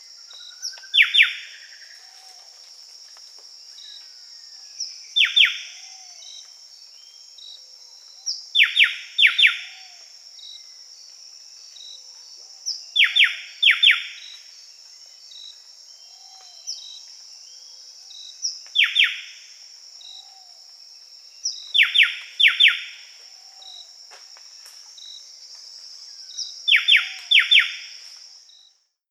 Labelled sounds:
Buff-breasted Wren (Cantorchilus leucotis)
- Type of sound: call
- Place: Sani Lodge, Sucumbíos, Ecuador
- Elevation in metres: 240
- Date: 2019-05-27 07:30